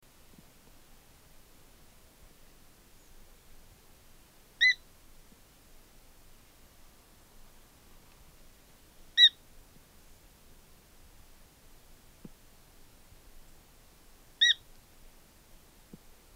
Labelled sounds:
Mouse-colored Tapaculo (Scytalopus speluncae)
- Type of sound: call
- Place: Parna Caparaó, Alto Caparaó, Minas Gerais, Brazil
- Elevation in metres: 1910
- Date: 2014-07-02 12:00
- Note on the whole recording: Start of the Trilha do Aurélio. An individual spontaneously singing on the track's edge